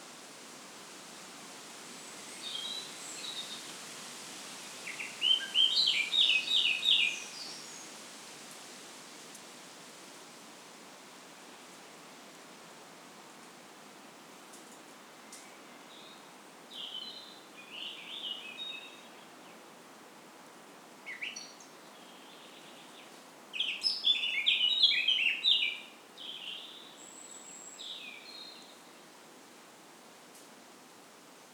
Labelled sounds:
Eurasian Blackcap (Sylvia atricapilla)
- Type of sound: song